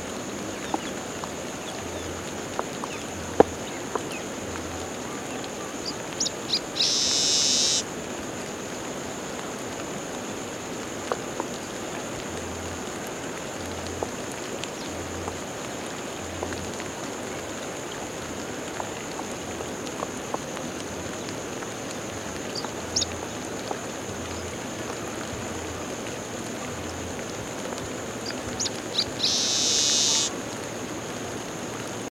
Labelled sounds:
Red-breasted Blackbird (Leistes militaris)
- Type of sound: song